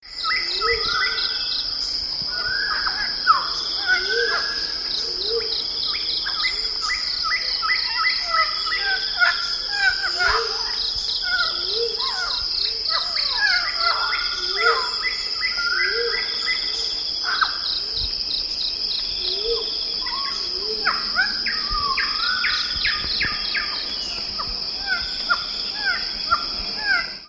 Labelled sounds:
Helmeted Friarbird (Philemon buceroides)
- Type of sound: call, song
- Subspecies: neglectus
- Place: Km 70, Lewa-Waikabubak Hwy, Sumba, Indonesia
- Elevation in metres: 500
- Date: 2016-04-22 11:00